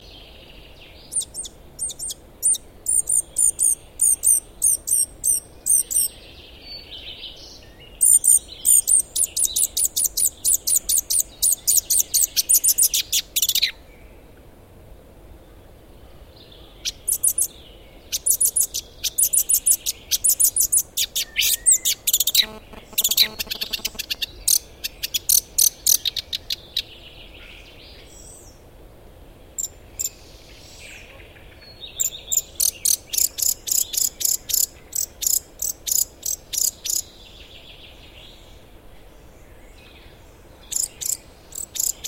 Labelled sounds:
Eurasian Blackcap (Sylvia atricapilla)
- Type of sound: song
- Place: Kijfhoek, Meijendel, Zuid-Holland, Netherlands
- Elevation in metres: 0
- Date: 2012-05-20 10:30
- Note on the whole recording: rather particular sound. Five meters away from the mike, in open view